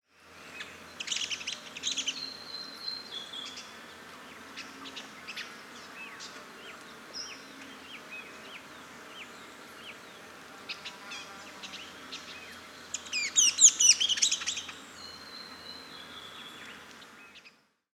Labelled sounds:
Strong-billed Honeyeater (Melithreptus validirostris)
- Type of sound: song
- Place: Lune River, Huon Valley Council, Tasmania, Australia
- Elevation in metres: 50
- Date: 2020-11-19 08:00